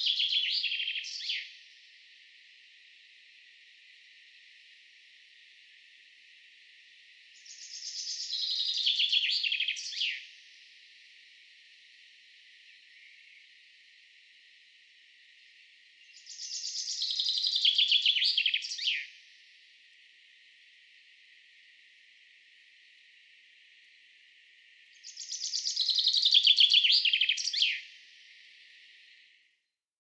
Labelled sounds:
Common Chaffinch (Fringilla coelebs)
- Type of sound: song